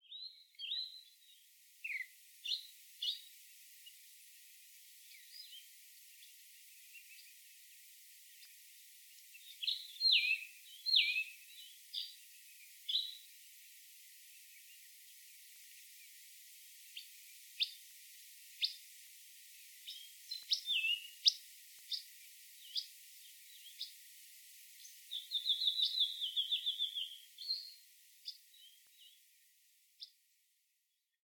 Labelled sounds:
Kalahari Scrub Robin (Cercotrichas paena)
- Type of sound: song
- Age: adult
- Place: JB Marks Local Municipality (near Buffelsvallei), Southern DC, North West, South Africa
- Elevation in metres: 1400
- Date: 2021-06-13 08:30
- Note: Bird seeing slightly different call from normal. Among scattered thorn trees. Green-winged Pytillia also gives contact calls towards end of clip